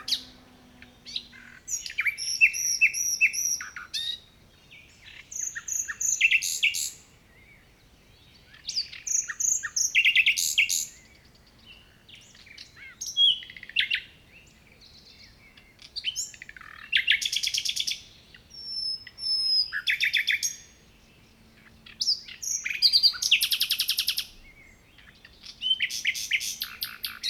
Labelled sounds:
Common Nightingale (Luscinia megarhynchos)
- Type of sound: song